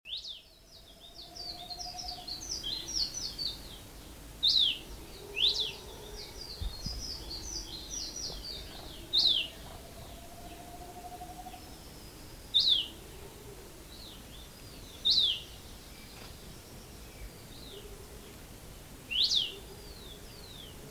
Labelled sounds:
Slaty Brushfinch (Atlapetes schistaceus)
- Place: La Cristalina, Colombia
- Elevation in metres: 3100
- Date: 2002-02-21